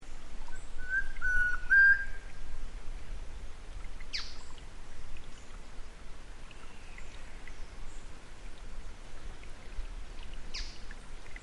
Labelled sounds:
Chestnut-crowned Antpitta (Grallaria ruficapilla)
- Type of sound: song
- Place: FUNDEGAR ('Rio Blanco'), Manizales, Caldas, Colombia
- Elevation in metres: 2550
- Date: 2011-02-01 15:00